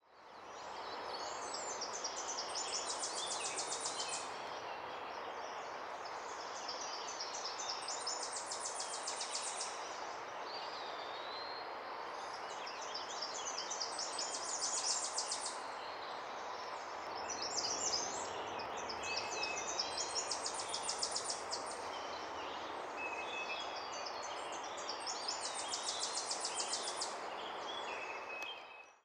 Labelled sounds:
Tennessee Warbler (Leiothlypis peregrina)
- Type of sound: song
- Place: Detroit Airport, Wayne County, Michigan, United States
- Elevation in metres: 190
- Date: 2023-05-20 09:00